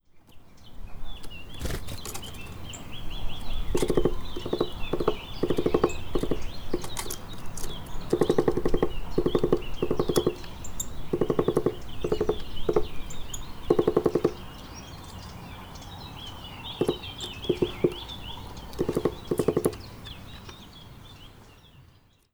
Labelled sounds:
Eurasian Nuthatch (Sitta europaea)
- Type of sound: drumming
- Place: Sant'Egidio alla Vibrata, TE, Italy
- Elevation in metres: 240
- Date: 2018-03-24 08:00
- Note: Drumming inside a wooden nest box